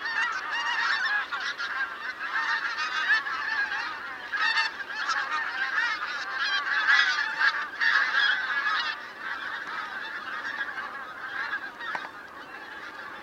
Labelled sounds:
Pink-footed Goose (Anser brachyrhynchus)
- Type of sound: flight call